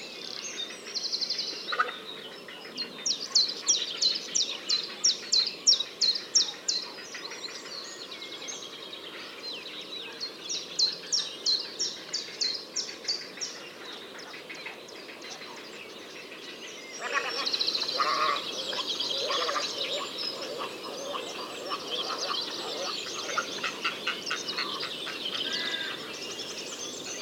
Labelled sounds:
Little Egret (Egretta garzetta)